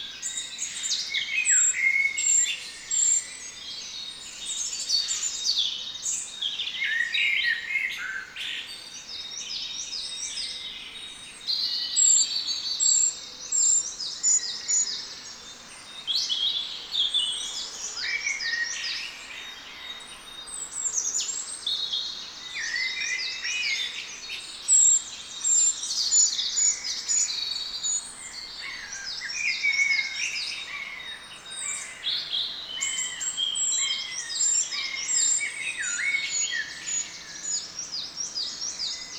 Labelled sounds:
Eurasian Treecreeper (Certhia familiaris)
- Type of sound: call